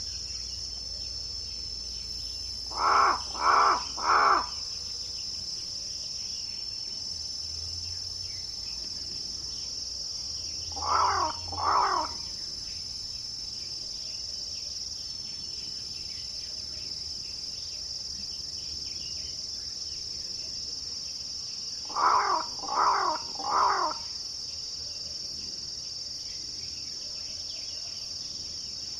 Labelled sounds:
Cape Crow (Corvus capensis)
- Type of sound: call
- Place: Grahamstown, Western District, Eastern Cape, South Africa
- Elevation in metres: 600
- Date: 2015-12-08 05:00
- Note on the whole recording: Bird calling very early in the dawn chorus from a tree in a suburban garden